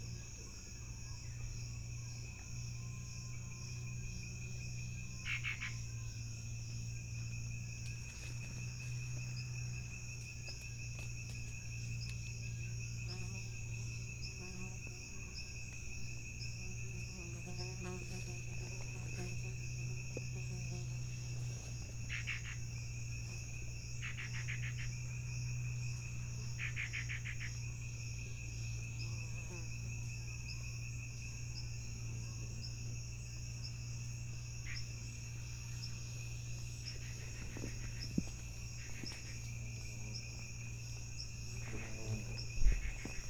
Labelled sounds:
Black Antbird (Cercomacroides serva)
- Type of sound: song